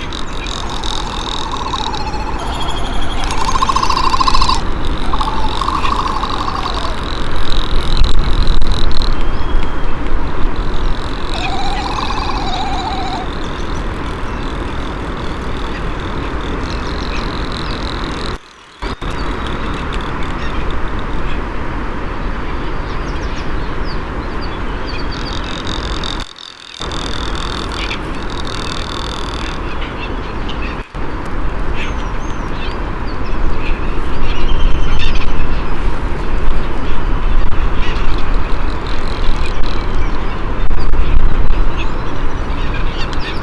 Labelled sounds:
Great Frigatebird (Fregata minor)